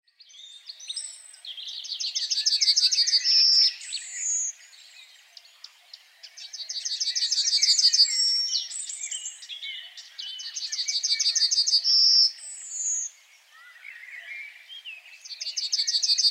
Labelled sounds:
Yellowhammer (Emberiza citrinella)
- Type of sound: song
- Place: Lümanda vald, Saaremaa, Estonia
- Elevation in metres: 0
- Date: 2017-06-15 03:31
- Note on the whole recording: Song type BC. Continued by XC393816 Recorded from webcam Beaver (Kobras), Lümanda vald, Saaremaa, Estonia